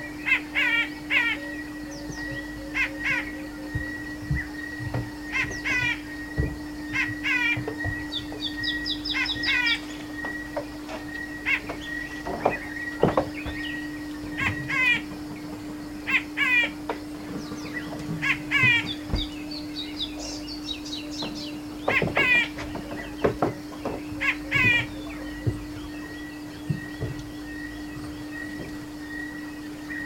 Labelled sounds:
Yellow-bellied Greenbul (Chlorocichla flaviventris)
- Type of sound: call